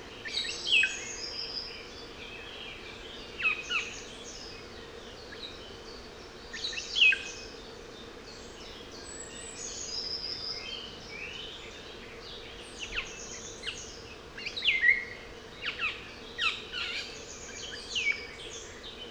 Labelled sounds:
Eurasian Golden Oriole (Oriolus oriolus)